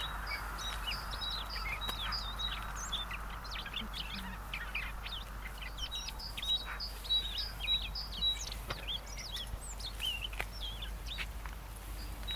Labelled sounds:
Siberian Rubythroat (Calliope calliope)
- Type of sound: subsong